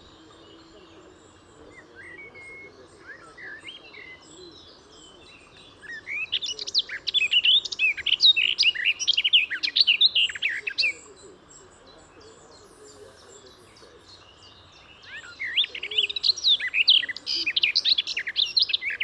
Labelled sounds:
Garden Warbler (Sylvia borin)
- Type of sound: song